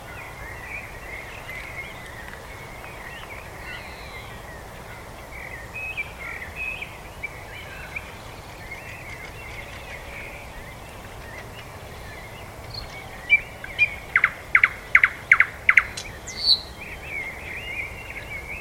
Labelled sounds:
Thrush Nightingale (Luscinia luscinia)
- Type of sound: song
- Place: Stockholm, Stockholm Municipality, Stockholms län, Sweden
- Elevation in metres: 10
- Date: 2016-05-08 20:30
- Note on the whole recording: I've cut a minute or so of the original recording either side of this portion as they contained a lot of extraneous noise, but the recording is otherwise unmodified. There is a little bit of Greenfinch in the background at the beginning and the Blackbird sings throughout this recording. I was standing fairly close to the Thrush Nightingale, so it is heard very clearly above the other birds